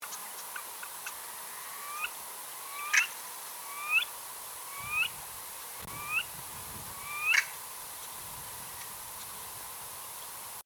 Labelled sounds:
Black-necked Grebe (Podiceps nigricollis)
- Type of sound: call
- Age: adult
- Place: Catnip Reservoir, Washoe County, Nevada, United States
- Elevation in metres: 1800
- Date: 2019-06-22 11:00
- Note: About 50m away in middle of small lake surrounded by cattail marsh and sagebrush steppe